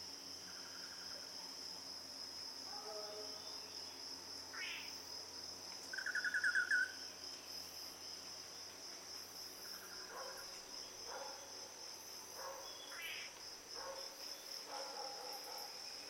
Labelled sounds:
Lance-tailed Manakin (Chiroxiphia lanceolata)